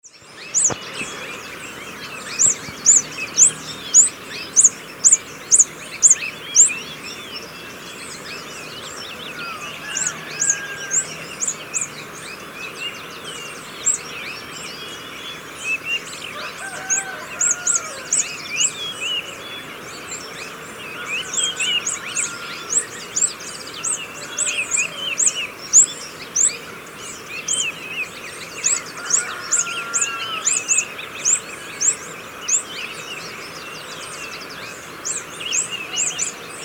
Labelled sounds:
Rufous-chested Tanager (Thlypopsis ornata)
- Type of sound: song
- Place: Azuay: upper Yunguilla Valley, Ecuador
- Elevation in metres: 1650
- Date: 2002-03-02